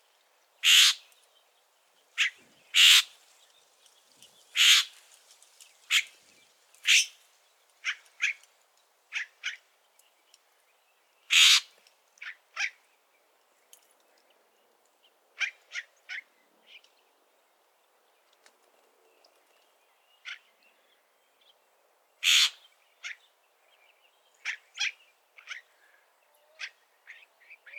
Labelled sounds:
Florida Scrub Jay (Aphelocoma coerulescens)
- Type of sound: call